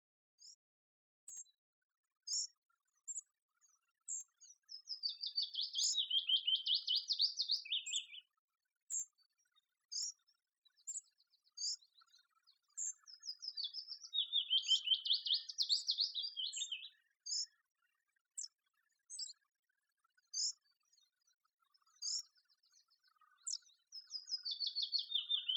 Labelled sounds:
Spotted Flycatcher (Muscicapa striata)
- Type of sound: song
- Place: West-Terschelling, Netherlands
- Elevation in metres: 0
- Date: 1987-06-04